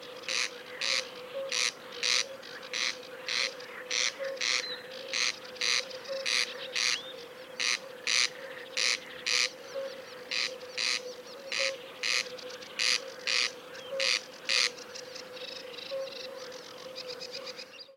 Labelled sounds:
Corn Crake (Crex crex)
- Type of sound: song
- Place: Biebrzański NP, Gmina Jaświły, Mońki County, Podlaskie Voivodeship, Poland
- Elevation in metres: 110
- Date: 2022-06-05 15:00
- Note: marshes & bushes along a river bank